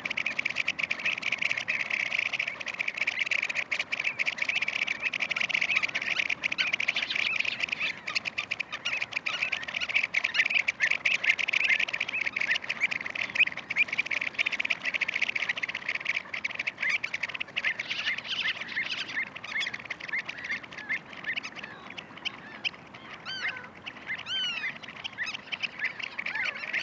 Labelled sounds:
Pied Avocet (Recurvirostra avosetta)
- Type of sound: arguing over territory